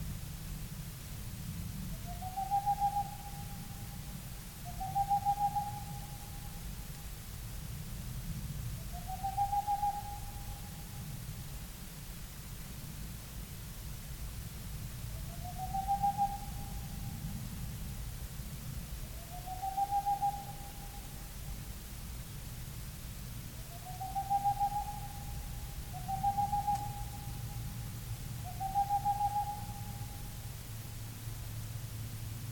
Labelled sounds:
Boreal Owl (Aegolius funereus)
- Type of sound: song